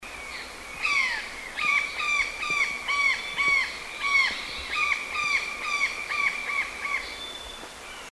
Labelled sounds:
Brown Jay (Psilorhinus morio)
- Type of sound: call
- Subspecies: palliatus
- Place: Tikal National Park, entrance road, Peten, Guatemala
- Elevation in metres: 240
- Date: 2013-03-11 10:30
- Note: A very common and vocal species here seen often in small groups